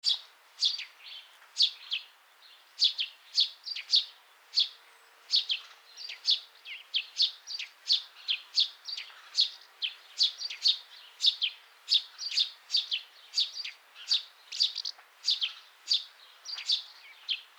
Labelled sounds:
Eurasian Tree Sparrow (Passer montanus)
- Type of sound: song
- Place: Kirchstr. 23, Hagenheim/Hofstetten, near Landsberg, Oberbayern, Bayern, Germany
- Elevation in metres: 650
- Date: 2019-07-21 13:35